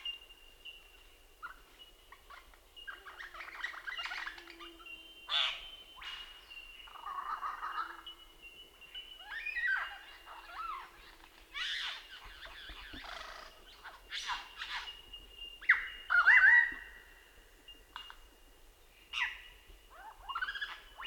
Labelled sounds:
Superb Lyrebird (Menura novaehollandiae)
- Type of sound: song